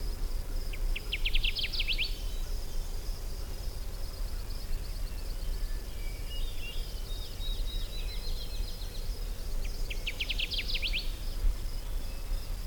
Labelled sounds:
Kirtland's Warbler (Setophaga kirtlandii)
- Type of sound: song
- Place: Michigan, Wagner Lake, United States
- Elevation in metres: 300
- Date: 2008-06-27 10:00